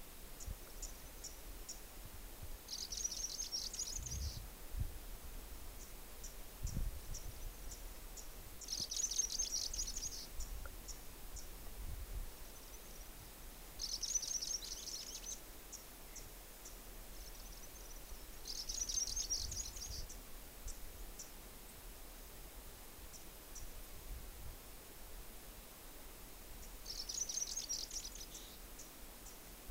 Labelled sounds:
Black-throated Flowerpiercer (Diglossa brunneiventris)